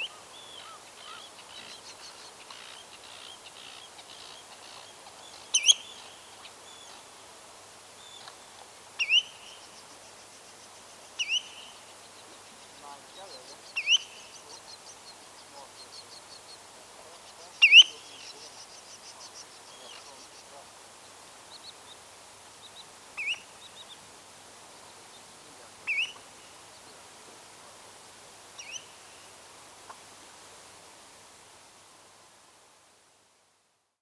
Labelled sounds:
Spotted Redshank (Tringa erythropus)